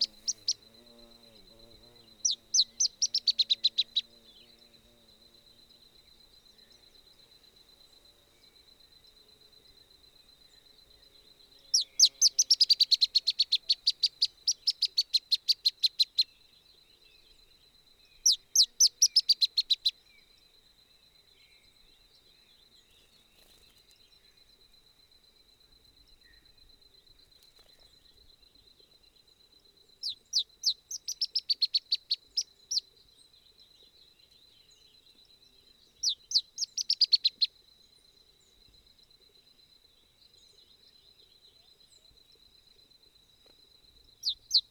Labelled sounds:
Southern Yellowthroat (Geothlypis velata)
- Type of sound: subsong